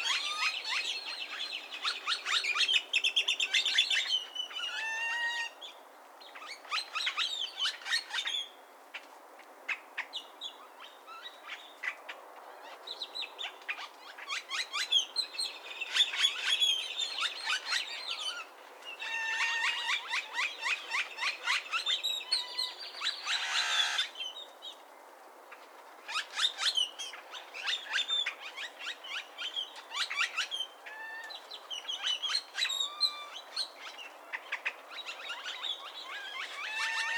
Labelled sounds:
Great-tailed Grackle (Quiscalus mexicanus)